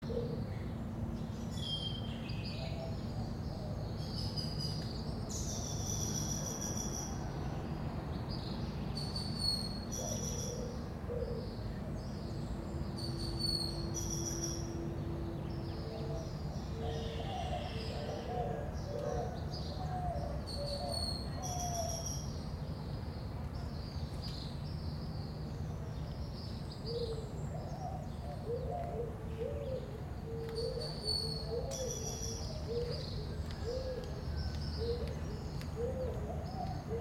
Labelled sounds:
Greater Antillean Grackle (Quiscalus niger)
- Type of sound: call, song
- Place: Puerto Plata, Dominican Republic
- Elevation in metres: 60
- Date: 2015-01-21 06:00